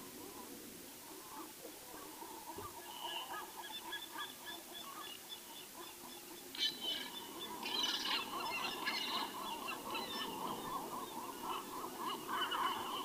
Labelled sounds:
Western Gull (Larus occidentalis)
- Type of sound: call